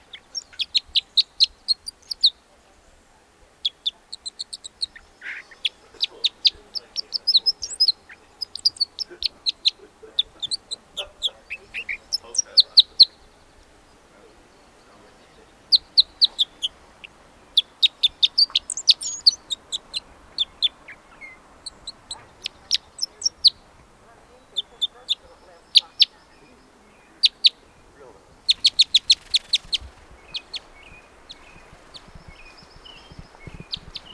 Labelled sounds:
Red Crossbill (Loxia curvirostra)